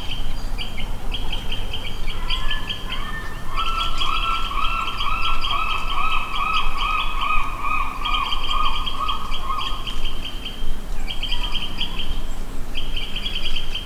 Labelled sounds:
Red Crossbill (Loxia curvirostra)
- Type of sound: call